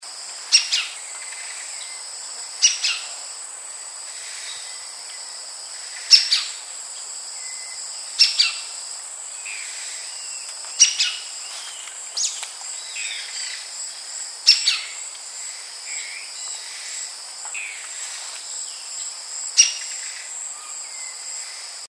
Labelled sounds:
Olive-backed Foliage-gleaner (Automolus infuscatus)
- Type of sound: call
- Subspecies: infuscatus
- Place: Yuturi Lodge, Orellana, Ecuador
- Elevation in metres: 220
- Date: 2002-02-05